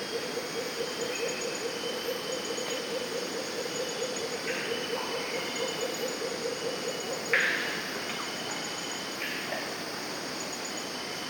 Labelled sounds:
New Guinea Bronzewing (Henicophaps albifrons)
- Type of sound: song